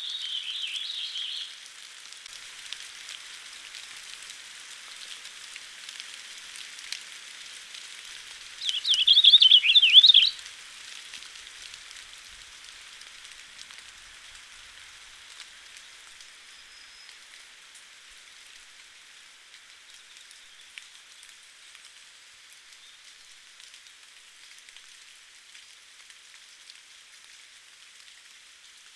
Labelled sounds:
Purple Finch (Haemorhous purpureus)
- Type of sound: song